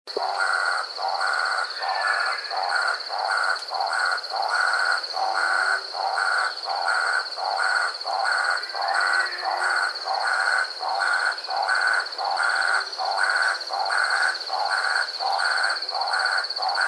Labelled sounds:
White-striped Forest Rail (Rallicula leucospila)
- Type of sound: song
- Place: Arfak Mountains, Indonesia
- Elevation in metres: 1600
- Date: 2009-08-13